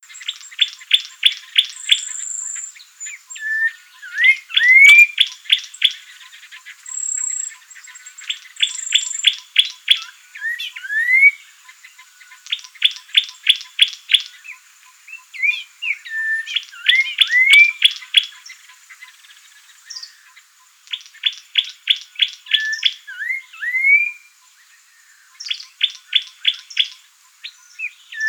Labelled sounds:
Tanzanian Illadopsis (Illadopsis distans)
- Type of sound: call, song
- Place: Pugu Hills Nature Forest, Tanzania
- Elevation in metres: 216
- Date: 2021-04-26 08:34
- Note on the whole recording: Two or three birds